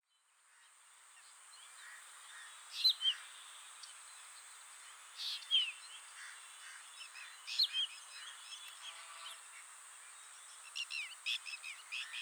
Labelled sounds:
Black Drongo (Dicrurus macrocercus)
- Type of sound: call, subsong
- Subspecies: macrocercus
- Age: adult
- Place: Pallikanarai Wetlands, Chennai, Tamil Nadu, India
- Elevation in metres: 0
- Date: 2022-12-19 08:00